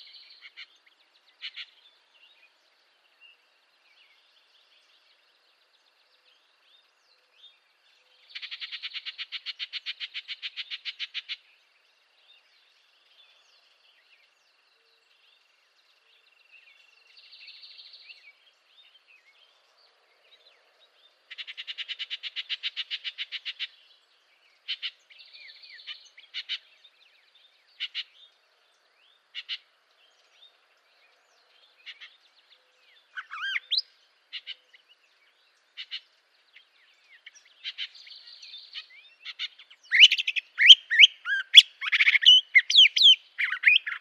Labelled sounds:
Curve-billed Thrasher (Toxostoma curvirostre)